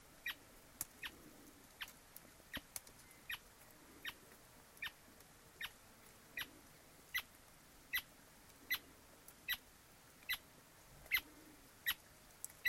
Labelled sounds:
Brasilia Tapaculo (Scytalopus novacapitalis)
- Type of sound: song
- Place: P. N. Serra da Canastra, Minas Gerais., Brazil
- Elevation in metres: 1357
- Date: 2011-03-01 13:37
- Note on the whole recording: After playback. Distance to mic. 4-5m. Songs of apparent pair, both seen, closer bird higher pitched (female?), its song turning into a rattle at 1.20-1.35. Some gusty wind noise